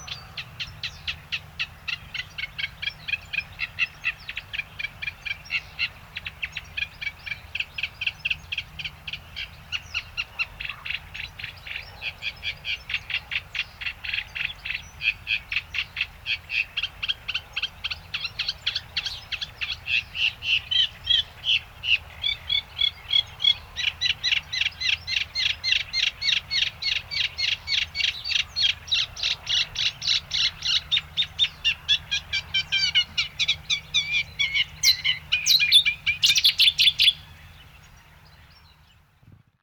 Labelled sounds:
Eurasian Reed Warbler (Acrocephalus scirpaceus)
- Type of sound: song